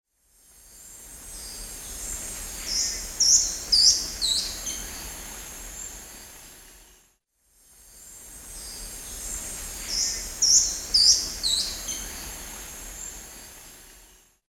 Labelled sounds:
White-whiskered Hermit (Phaethornis yaruqui)
- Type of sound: flight call
- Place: Esmeraldas: Playa de Oro, foothill zone ca. 7 km E of village, Río Santiago, Ecuador
- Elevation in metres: 350
- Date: 1997-09-16